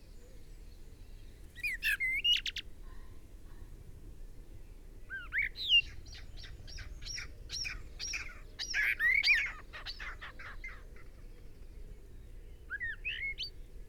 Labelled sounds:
Common Blackbird (Turdus merula)
- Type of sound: song